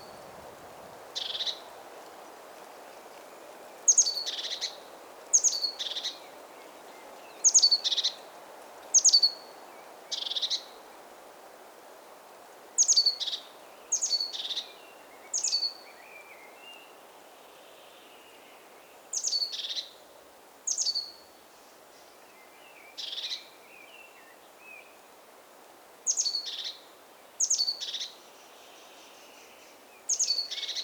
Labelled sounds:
African Blue Tit (Cyanistes teneriffae)
- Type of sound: alarm call